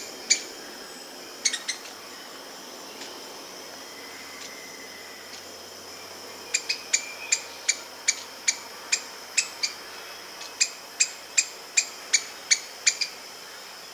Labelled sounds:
Helmeted Pygmy Tyrant (Lophotriccus galeatus)
- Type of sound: call